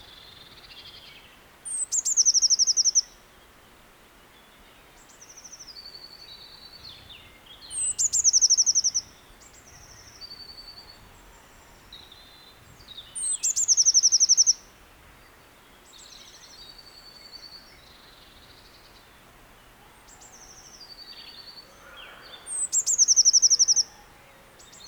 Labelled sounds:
Eurasian Blue Tit (Cyanistes caeruleus)
- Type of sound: song